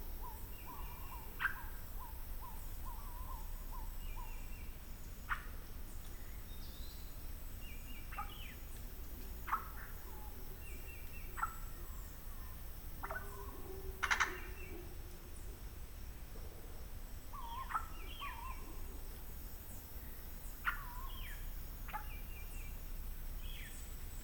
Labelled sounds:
Chestnut-headed Oropendola (Psarocolius wagleri)